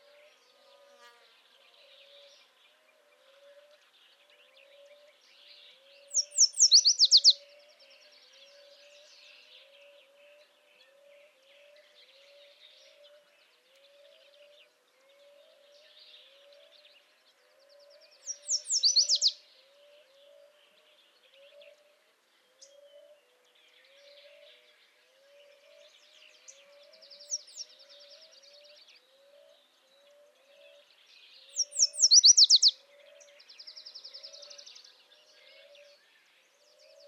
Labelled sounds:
American Yellow Warbler (Setophaga aestiva)
- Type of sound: song